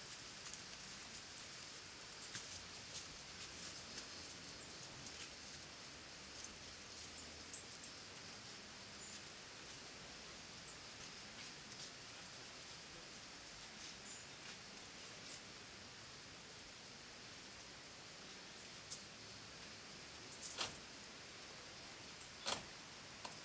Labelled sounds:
Mediterranean Flycatcher (Muscicapa tyrrhenica)
- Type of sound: call